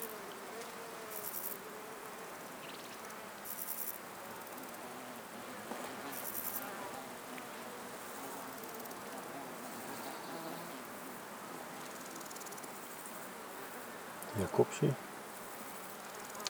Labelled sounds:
Iberian Field Grasshopper (Chorthippus jacobsi)
- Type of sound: calling song